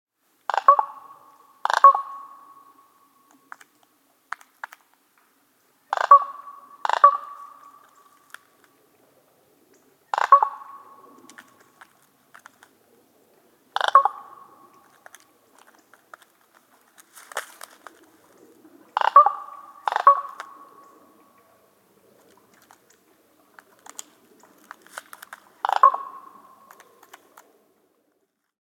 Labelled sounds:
Northern Raven (Corvus corax)
- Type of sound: call, song
- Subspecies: corax
- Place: Gmina Leoncin (near Leoncin), nowodworski, mazowieckie, Poland
- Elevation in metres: 70
- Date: 2021-03-09 12:00